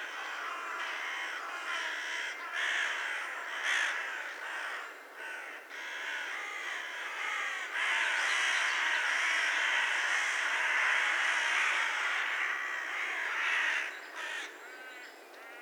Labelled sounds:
Hooded Crow (Corvus cornix)